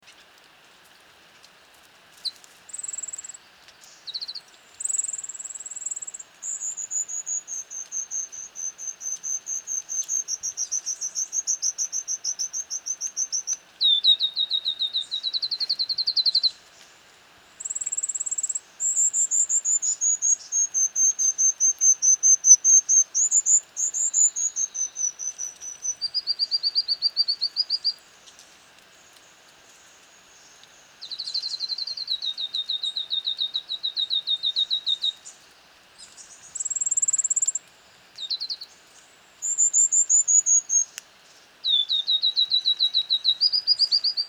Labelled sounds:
Scrubtit (Acanthornis magna)
- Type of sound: call
- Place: Cradle Mountain, Kentish Council, Tasmania, Australia
- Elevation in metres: 850
- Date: 2020-07-05 10:00